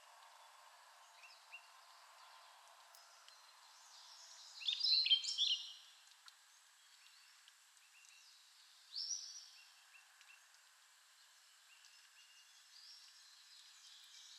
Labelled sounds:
Orange-billed Nightingale-Thrush (Catharus aurantiirostris)
- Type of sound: song